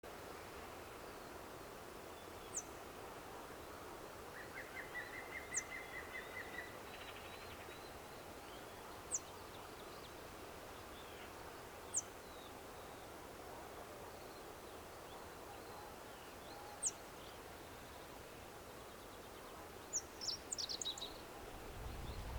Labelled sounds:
Rock Bunting (Emberiza cia)
- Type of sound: song
- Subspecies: prageri
- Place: Lerik, Ardabil Province, Azerbaijan
- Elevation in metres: 2200
- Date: 2019-04-10 07:30